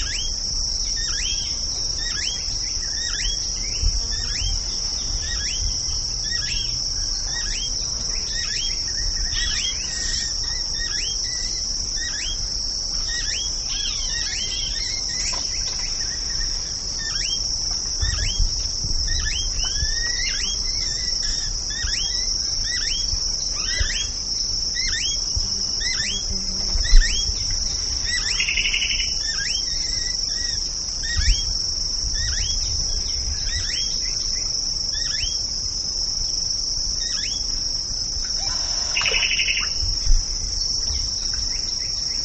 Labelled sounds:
Green-backed Becard (Pachyramphus viridis)
- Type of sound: call